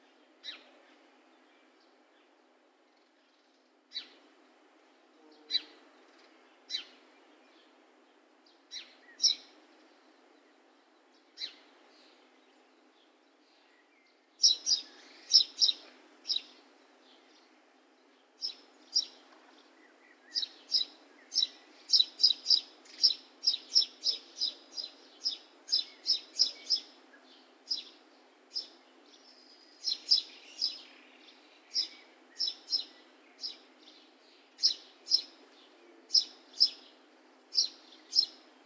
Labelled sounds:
House Sparrow (Passer domesticus)